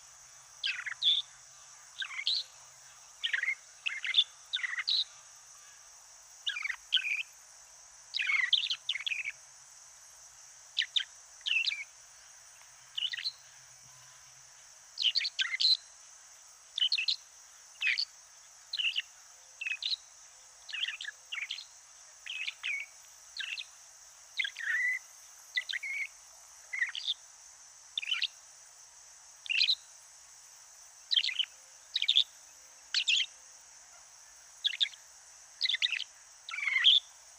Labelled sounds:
Loggerhead Shrike (Lanius ludovicianus)
- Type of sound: song